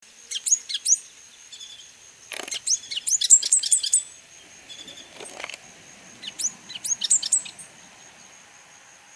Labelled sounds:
Stripe-headed Sparrow (Peucaea ruficauda)
- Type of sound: song
- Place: San Francisco, Nayarit, Mexico
- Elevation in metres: 10
- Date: 1998-03-14